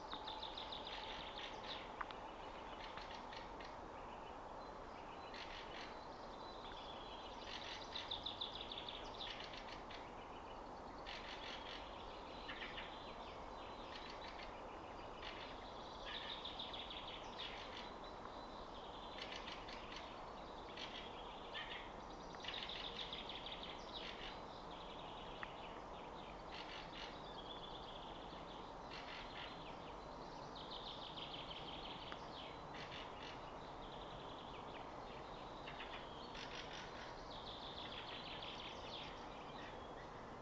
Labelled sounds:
Fieldfare (Turdus pilaris)